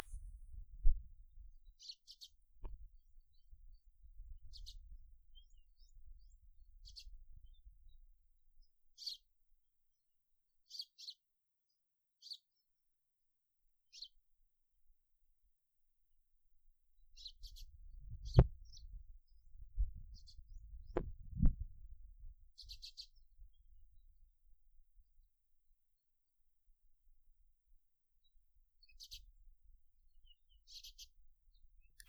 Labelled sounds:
Somali Sparrow (Passer castanopterus)
- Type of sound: call
- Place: Lomeyan (near Makutano), Turkwel, Turkana County, Kenya
- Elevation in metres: 800
- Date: 2022-05-01 13:00